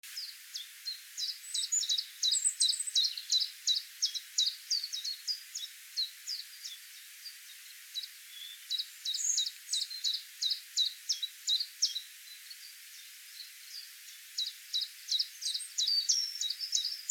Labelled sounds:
Common Chiffchaff (Phylloscopus collybita)
- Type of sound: song
- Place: augsburg-siebentischwald-ehem. behringer hof, Germany
- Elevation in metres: 500
- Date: 2017-03-27 11:00
- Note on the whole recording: in mixed forest ...sound was trapped -habi: WESTatBUAbush